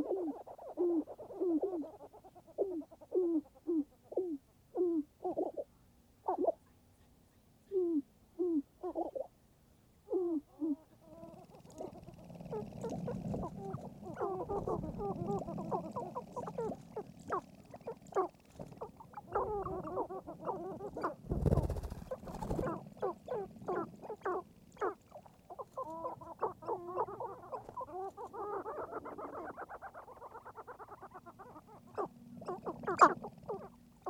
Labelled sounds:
Sharp-tailed Grouse (Tympanuchus phasianellus)
- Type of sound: song